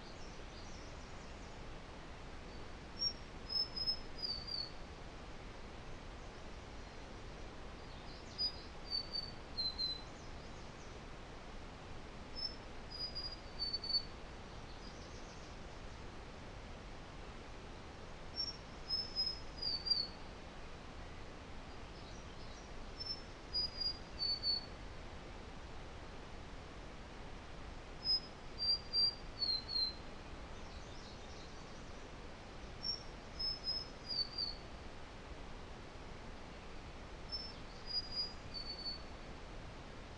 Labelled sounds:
Large-billed Leaf Warbler (Phylloscopus magnirostris)
- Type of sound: song